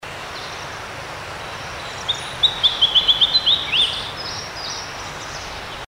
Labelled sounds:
Carmelite Sunbird (Chalcomitra fuliginosa)
- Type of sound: song
- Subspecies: aurea
- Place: Limbe Botanical Garden, Limbe, Cameroon
- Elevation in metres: 0
- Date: 2012-04-07
- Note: Up in the canopy of the gardens but not seen